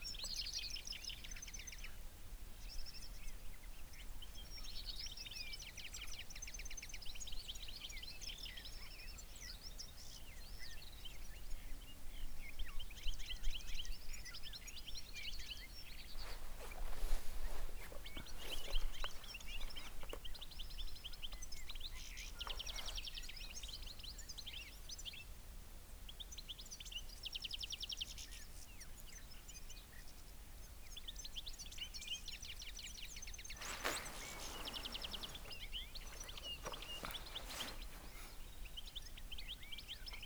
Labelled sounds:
European Goldfinch (Carduelis carduelis)
- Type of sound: song